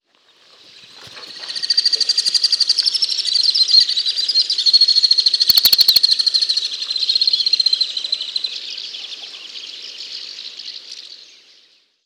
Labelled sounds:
Alpine Swift (Tachymarptis melba)
- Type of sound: begging call, call, flight call
- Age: adult, nestling
- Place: Monfragüe (near Torrejón el Rubio), Cáceres, Extremadura, Spain
- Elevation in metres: 260
- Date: 2023-06-06 07:00